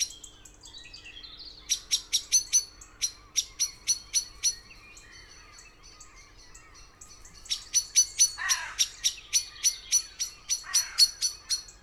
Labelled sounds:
Common Blackbird (Turdus merula)
- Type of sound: call